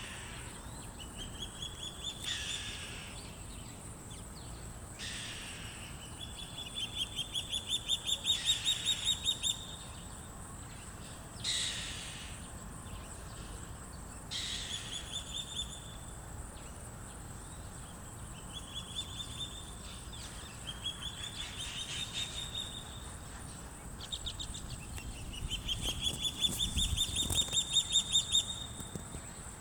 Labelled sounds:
Gabar Goshawk (Micronisus gabar)
- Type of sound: call